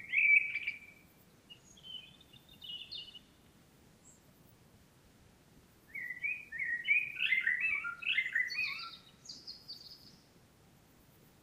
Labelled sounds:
Common Blackbird (Turdus merula)
- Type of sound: song